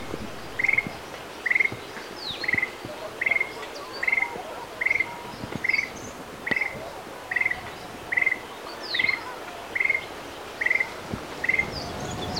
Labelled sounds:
Western Tinkerbird (Pogoniulus coryphaea)
- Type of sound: call
- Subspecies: angolensis
- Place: Ussoke (near Kanjonde), Londuimbali, Huambo Province, Angola
- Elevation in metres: 2100
- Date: 2018-05-15 12:30